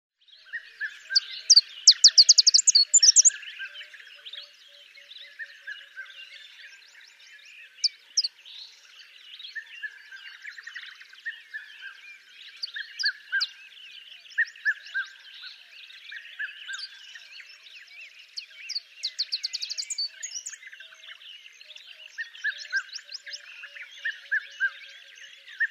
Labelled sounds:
Purple-banded Sunbird (Cinnyris bifasciatus)
- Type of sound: song
- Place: Mkhuze Game Reserve, Kwazulu-Natal, South Africa
- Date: 2014-11-04 06:00